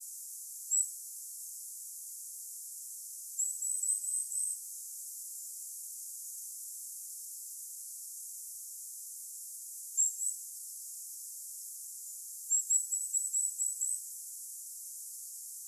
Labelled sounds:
Goldcrest (Regulus regulus)
- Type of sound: call
- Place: Siebentischwald, Augsburg, Bavarian Swabia, Bavaria, Germany
- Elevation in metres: 500
- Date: 2015-02-19 08:30
- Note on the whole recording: "frightening call" -- in mixed forest - sound was trapped